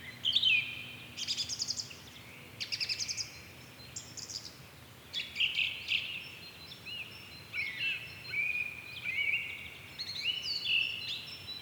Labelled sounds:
Song Thrush (Turdus philomelos)
- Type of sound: song